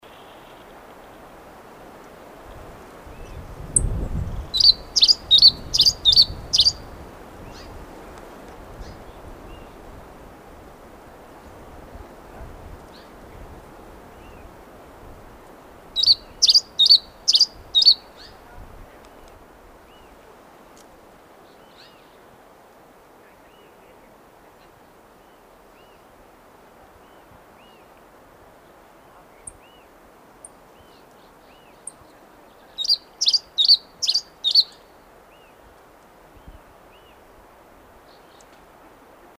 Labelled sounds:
Grey-hooded Sierra Finch (Phrygilus gayi)
- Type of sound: song
- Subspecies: gayi
- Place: Chile Reserva Nacional Altos de Lircay, VII Region., Chile
- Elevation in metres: 1700
- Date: 2008-11-01 16:00